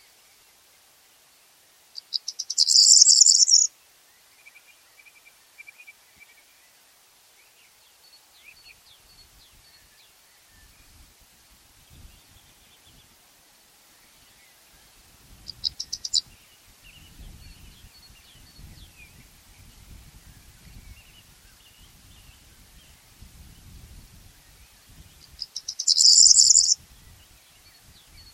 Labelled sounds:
Corn Bunting (Emberiza calandra)
- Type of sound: song